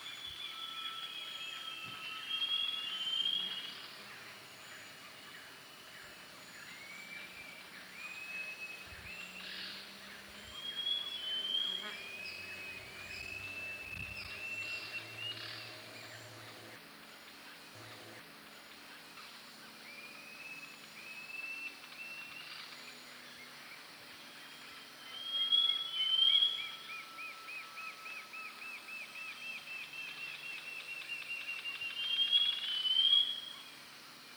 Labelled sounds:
Blue-necked Jacamar (Galbula cyanicollis)